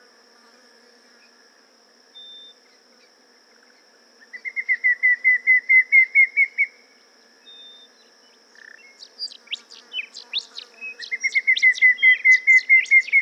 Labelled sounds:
Pallid Cuckoo (Cacomantis pallidus)
- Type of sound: song